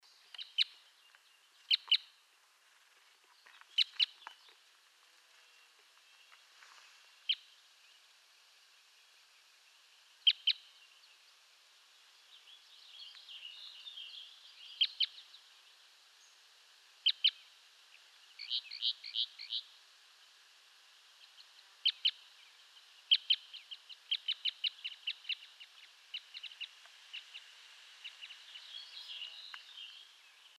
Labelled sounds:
Cassia Crossbill (Loxia sinesciuris)
- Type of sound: call, flight call, song
- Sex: male
- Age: adult
- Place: Diamondfield Jack Campground, South Hills, Sawtooth National Forest, Cassia County, Idaho, United States
- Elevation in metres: 2100
- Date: 2018-06-13 07:55
- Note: single adult male that flew in calling, perched, sang a few phrases, and flew off calling to join others